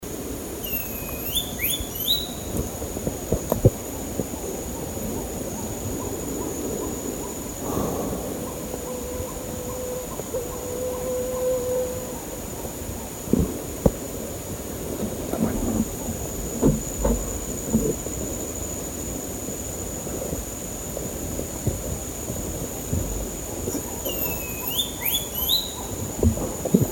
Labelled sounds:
Russet-winged Schiffornis (Schiffornis stenorhyncha)
- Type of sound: song
- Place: PNN Los Katíos (sector Sautatá), Riosucio, Chocó, Colombia
- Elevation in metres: 10
- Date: 2018-01-28 15:30